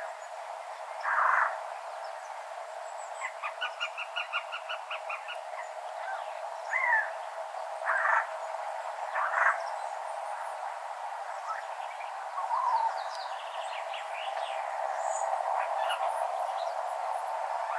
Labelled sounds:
Eurasian Jay (Garrulus glandarius)
- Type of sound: call